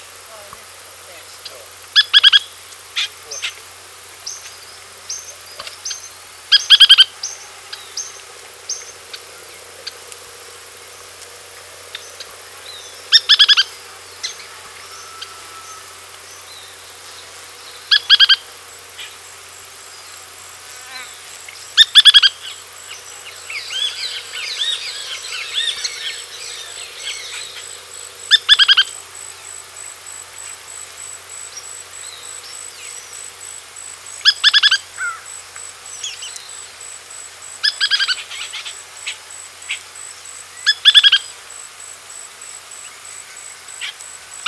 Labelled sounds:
Dark-breasted Spinetail (Synallaxis albigularis)
- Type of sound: song